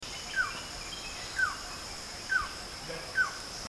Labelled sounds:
Malabar Trogon (Harpactes fasciatus)
- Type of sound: song
- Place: Molem National Park, Goa, India
- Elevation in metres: 70
- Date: 2010-01-11 08:00